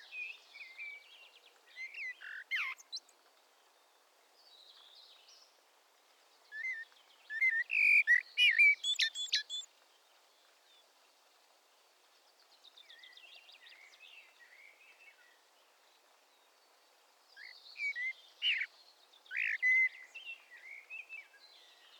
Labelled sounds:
Common Blackbird (Turdus merula)